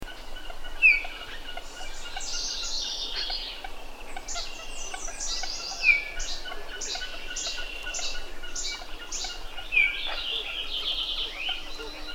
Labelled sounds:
Baltimore Oriole (Icterus galbula)
- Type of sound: call
- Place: 3 km south of Fishing Lake, SK, Canada
- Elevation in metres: 3
- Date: 2013-05-21 08:21